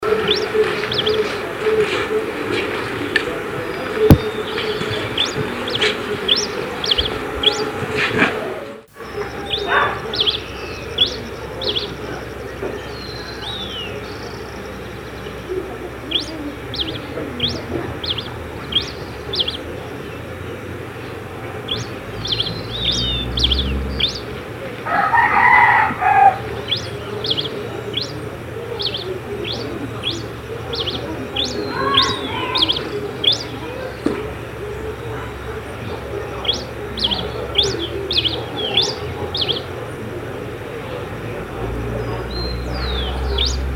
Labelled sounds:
Red Pileated Finch (Coryphospingus cucullatus)
- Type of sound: song
- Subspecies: fargoi
- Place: Zamora-Chinchipe: Valladolid, Ecuador
- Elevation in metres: 1600
- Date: 1997-01-02 06:30